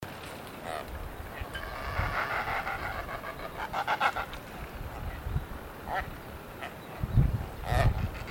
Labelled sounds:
Red-footed Booby (Sula sula)
- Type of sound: call
- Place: Kailua, Honolulu County, Hawaii, United States
- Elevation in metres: 50
- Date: 2014-12-20 17:00
- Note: Recordings from Oahu's only RFBO colony. 1500 birds present. Most pairs were starting to build nests